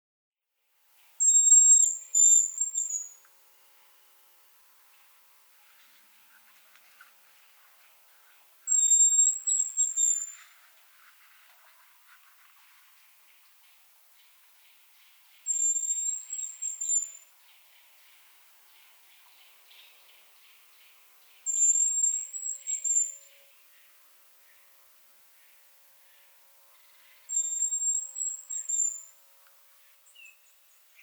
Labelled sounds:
Hazel Grouse (Tetrastes bonasia)
- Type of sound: call
- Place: Rotlia Stange, County of Hedmark, Norway
- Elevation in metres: 150
- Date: 2013-10-20 16:30